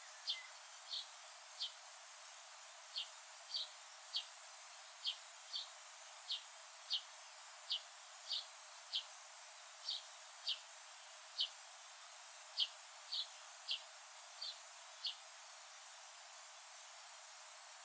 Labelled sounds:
Eurasian Tree Sparrow (Passer montanus)